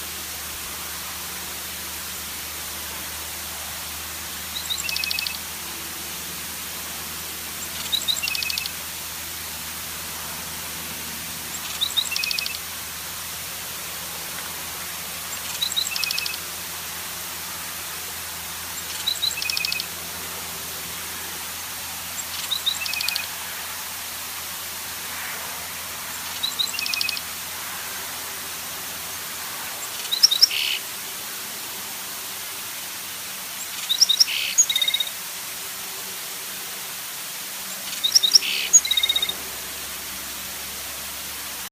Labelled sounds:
Black-throated Sparrow (Amphispiza bilineata)
- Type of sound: song